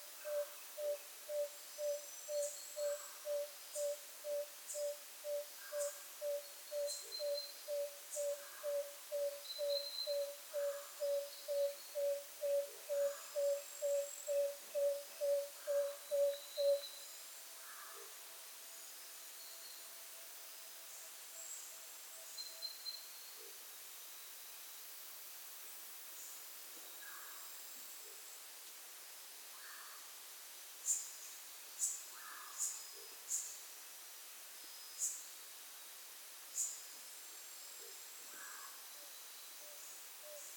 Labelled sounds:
Tawny-bellied Screech Owl (Megascops watsonii)
- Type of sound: song